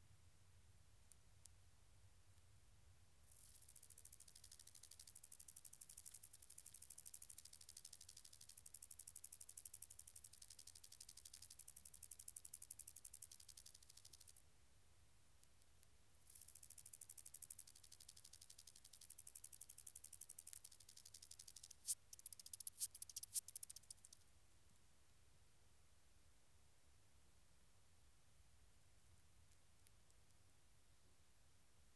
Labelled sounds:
Woodland Grasshopper (Omocestus rufipes)
- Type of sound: courtship song